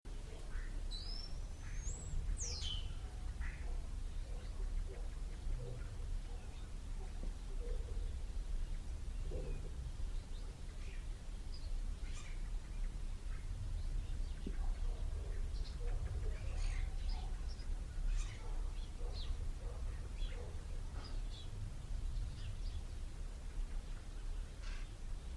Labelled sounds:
Spotless Starling (Sturnus unicolor)
- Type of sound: call, imitation, song
- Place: Tó, Mogadouro, Bragança, Portugal
- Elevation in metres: 750
- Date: 2017-09-03 06:00
- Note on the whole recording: Integrated area in the Douro International Park